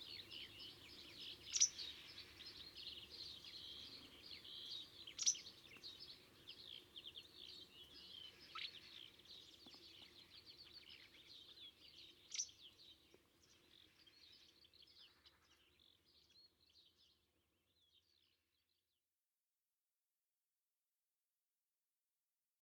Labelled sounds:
White Wagtail (Motacilla alba)
- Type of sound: call